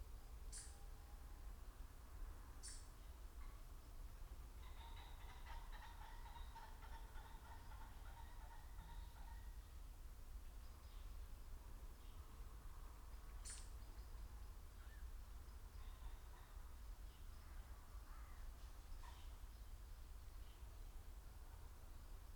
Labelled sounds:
Common Pheasant (Phasianus colchicus)